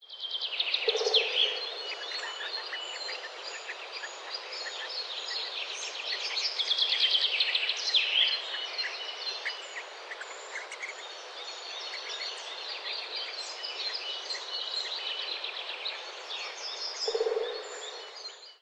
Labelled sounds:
Great Spotted Woodpecker (Dendrocopos major)
- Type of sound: drumming, subsong
- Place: Riesewohld, Dithmarschen, Schleswig-Holstein, Germany
- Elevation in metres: 33
- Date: 2007-04-26
- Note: in mixed dedicuous forest. Between two drummings of another specimen a subsong of the woodpecker can be heared close to the right